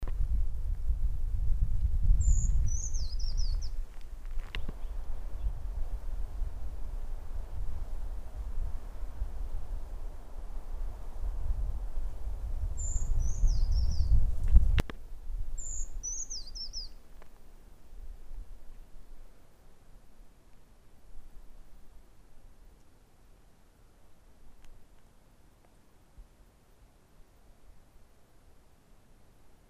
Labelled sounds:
Brown Creeper (Certhia americana)
- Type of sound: song
- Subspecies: albescens
- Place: Upper Ramsey Canyon, Cochise County, Arizona, United States
- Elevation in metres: 2000
- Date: 2016-04-29 10:00